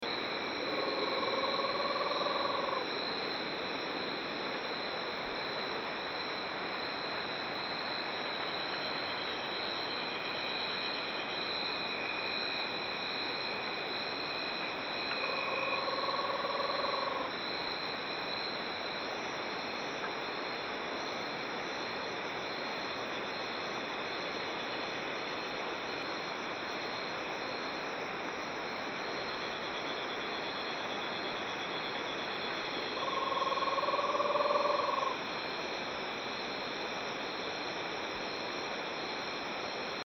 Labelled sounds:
West Peruvian Screech Owl (Megascops roboratus)
- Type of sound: song
- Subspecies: pacificus
- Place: Jorupe NR, Loja, Ecuador
- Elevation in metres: 650
- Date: 2018-03-27